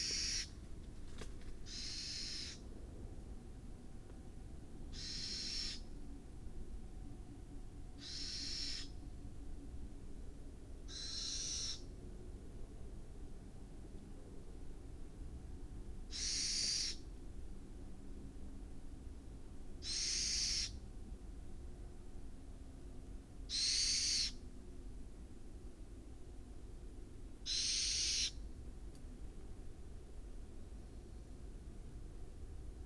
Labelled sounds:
Little Owl (Athene noctua)
- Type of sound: call
- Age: juvenile
- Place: Ryedale District (near Helperthorpe), North Yorkshire, England, United Kingdom
- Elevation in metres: 70
- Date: 2017-07-17 23:00
- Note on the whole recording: Little owl call ... two fledglings ... not filtered ... parabolic ... background noise